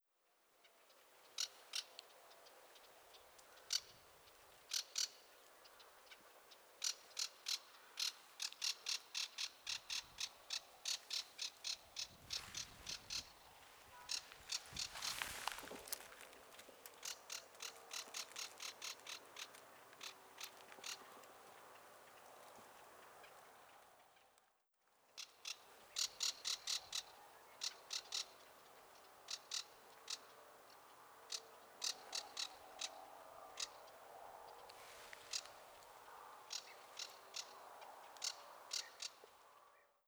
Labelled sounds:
Masked Shrike (Lanius nubicus)
- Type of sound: call
- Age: adult
- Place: Azfaa, Jawf Principality, Al Jowf Province, Saudi Arabia
- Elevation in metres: 700
- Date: 2023-09-04 06:00
- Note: Agitated adult calling at dawn in small plantation in desert on edge of village. High pass filter at 12db, 1000Hz applied to reduce noise from road; two cuts taken a few seconds apart included